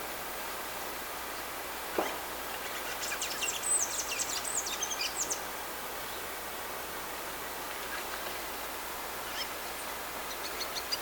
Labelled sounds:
Palm Tanager (Thraupis palmarum)
- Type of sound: song